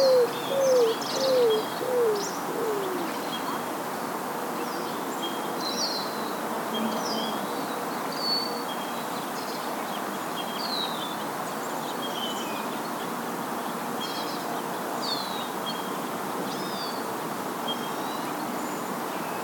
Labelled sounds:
Greater Roadrunner (Geococcyx californianus)
- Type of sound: call